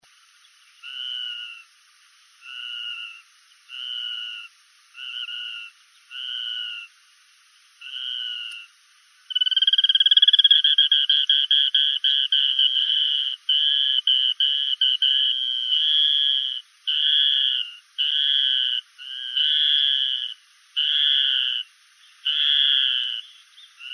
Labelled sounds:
Ocellated Crake (Micropygia schomburgkii)
- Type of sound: call, song
- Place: FLONA Brasilia, Distrito Federal, Brazil
- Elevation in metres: 1200
- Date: 2015-09-05 17:00